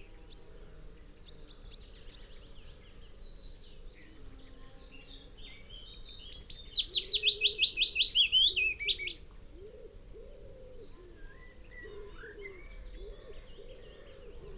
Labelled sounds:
Willow Warbler (Phylloscopus trochilus)
- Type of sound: song